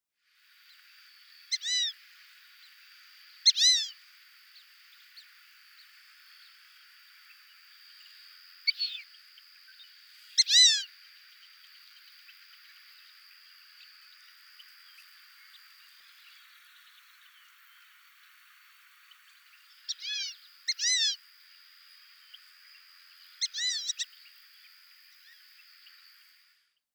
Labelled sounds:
Fulvous Whistling Duck (Dendrocygna bicolor)
- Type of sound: call
- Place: Santa Ana National Wildlife Refuge, Texas, United States
- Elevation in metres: 30
- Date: 2012-04-12 10:57